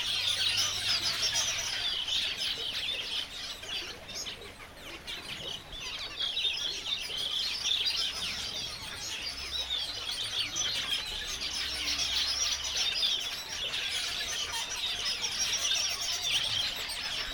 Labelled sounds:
Lesser Masked Weaver (Ploceus intermedius)
- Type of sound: song